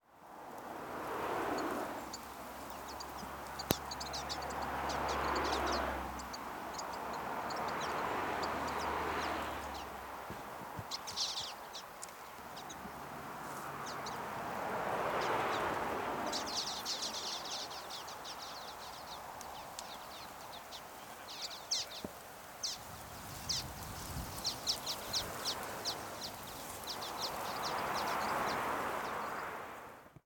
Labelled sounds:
Common Waxbill (Estrilda astrild)
- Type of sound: call, flight call
- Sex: female, male
- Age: adult
- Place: Málaga (Desembocadura del Guadalhorce), Spain
- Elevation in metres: 0
- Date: 2023-02-18 14:30
- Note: Small groud feeding on ground close to a road